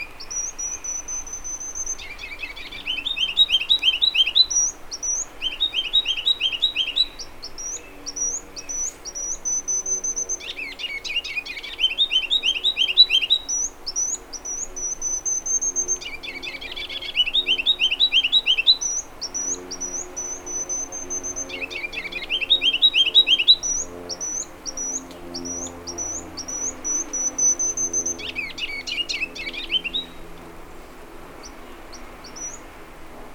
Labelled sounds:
Ruby-crowned Kinglet (Corthylio calendula)
- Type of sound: song